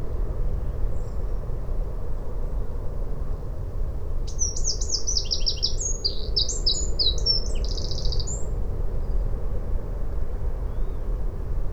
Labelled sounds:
Eurasian Wren (Troglodytes troglodytes)
- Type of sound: song
- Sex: male
- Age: adult
- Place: Tacumshin Lake (East End), County Wexford, Ireland
- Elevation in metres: 0
- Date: 2023-01-20 16:30
- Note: Male burst of song